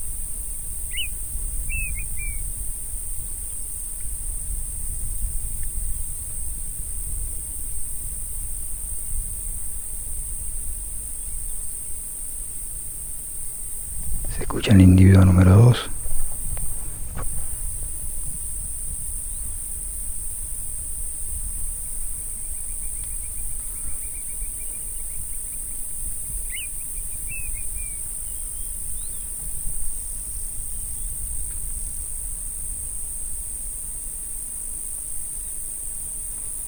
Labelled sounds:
Ibera Seedeater (Sporophila digiacomoi)
- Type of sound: song